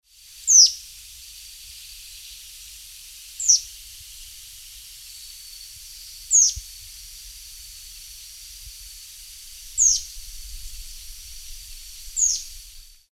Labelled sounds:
Greenish Elaenia (Myiopagis viridicata)
- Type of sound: song
- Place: PP Urugua-i, Rio Uruzu, Andresito, Argentina
- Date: 2003-03-21